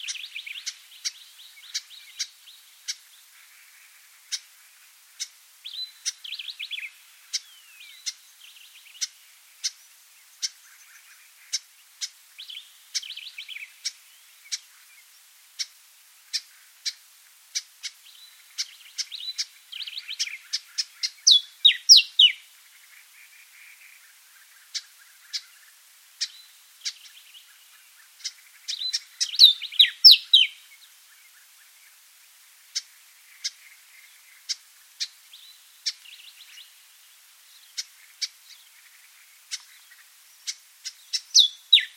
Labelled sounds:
Grey Sunbird (Cyanomitra veroxii)